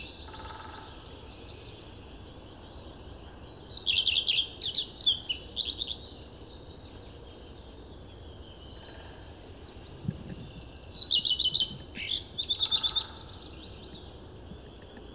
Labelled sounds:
Common Redstart (Phoenicurus phoenicurus)
- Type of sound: song